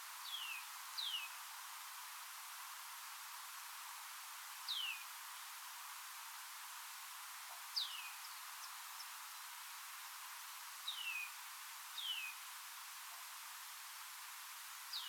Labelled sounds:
Eurasian Nuthatch (Sitta europaea)
- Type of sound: song